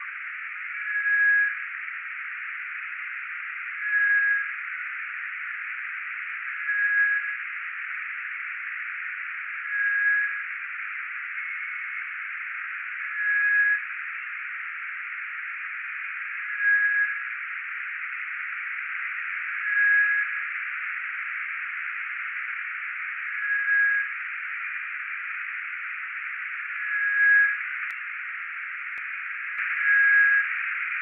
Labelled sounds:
Hook-billed Vanga (Vanga curvirostris)
- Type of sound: call
- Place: Belon'i Tsiribihina, Toliara, Madagascar
- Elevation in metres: 20
- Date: 2015-11-16 12:00